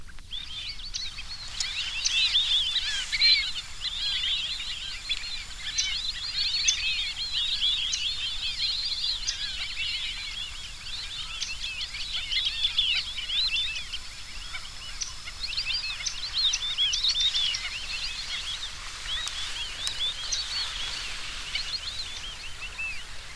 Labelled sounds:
White-faced Whistling Duck (Dendrocygna viduata)
- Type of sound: call
- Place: Taim area, Rio Grande do Sul, Brazil
- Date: 2005-08-07 07:30
- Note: ID certainty 100%. (Archiv. tape 381 side B track 16 seq. A)